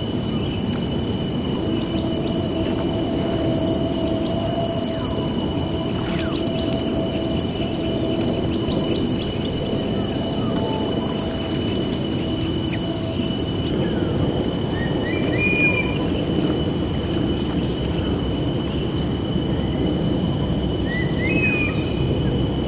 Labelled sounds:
Changeable Hawk-Eagle (Nisaetus cirrhatus)